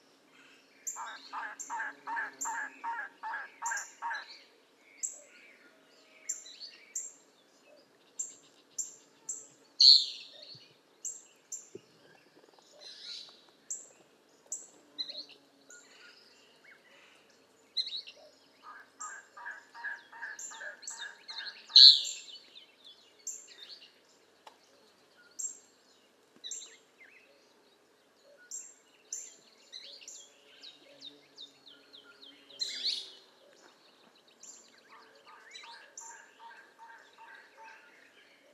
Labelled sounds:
Thick-billed Kingbird (Tyrannus crassirostris)
- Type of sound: call